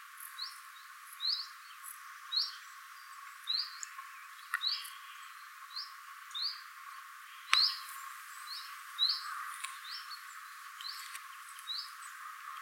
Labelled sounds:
Common Chiffchaff (Phylloscopus collybita)
- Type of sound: call